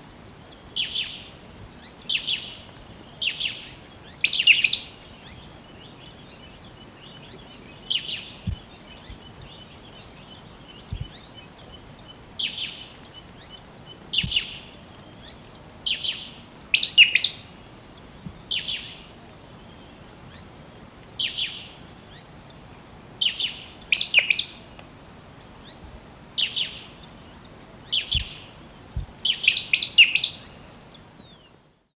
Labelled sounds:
Beautiful Jay (Cyanolyca pulchra)
- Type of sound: call